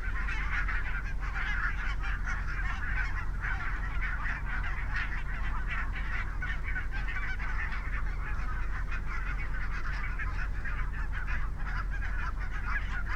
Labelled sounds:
Barnacle Goose (Branta leucopsis)